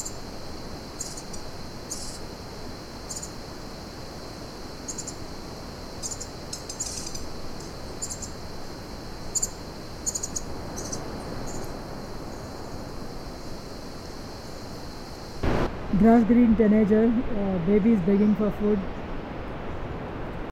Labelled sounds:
Grass-green Tanager (Chlorornis riefferii)
- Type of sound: begging call